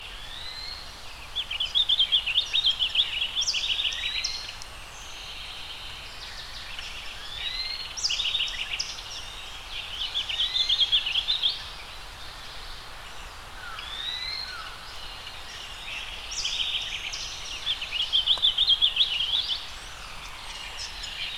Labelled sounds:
Brown-capped Vireo (Vireo leucophrys)